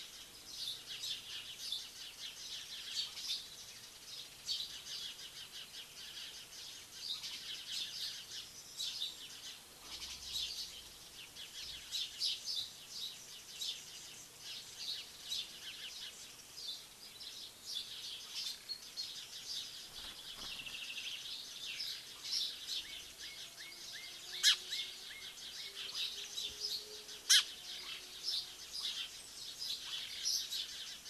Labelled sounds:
House Sparrow (Passer domesticus)